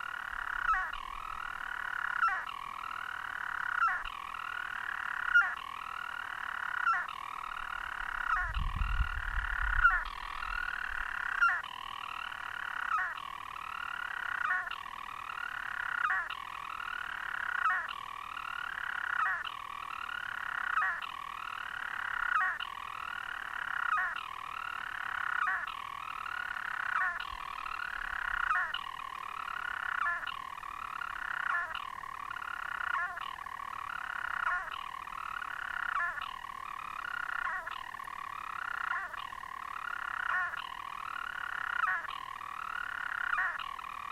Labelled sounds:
European Storm Petrel (Hydrobates pelagicus)
- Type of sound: song